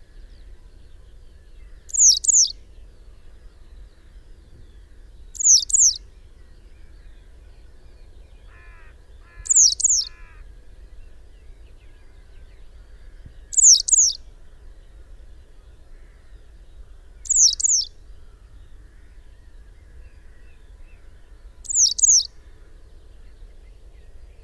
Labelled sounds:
Western Yellow Wagtail (Motacilla flava)